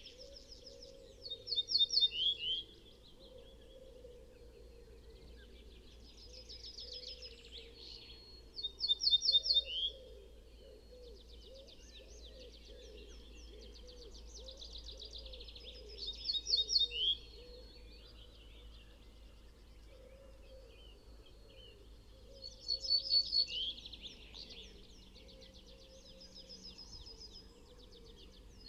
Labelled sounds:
Ortolan Bunting (Emberiza hortulana)
- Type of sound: song